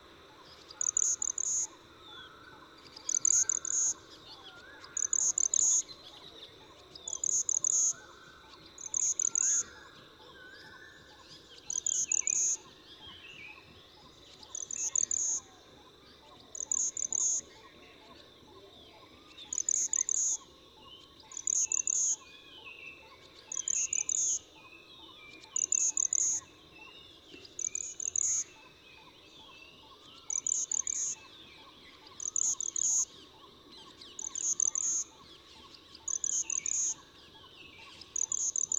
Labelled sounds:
West Himalayan Bush Warbler (Locustella kashmirensis)
- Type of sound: song